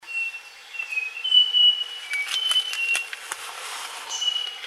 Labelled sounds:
Lesser Ground Robin (Amalocichla incerta)
- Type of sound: song
- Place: Kumul Lodge trail, Papua New Guinea
- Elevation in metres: 2800
- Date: 2007-07-03 11:26